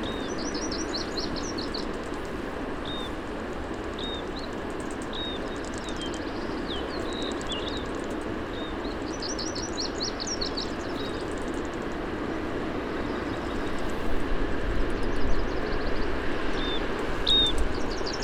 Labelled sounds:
Lazuli Bunting (Passerina amoena)
- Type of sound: song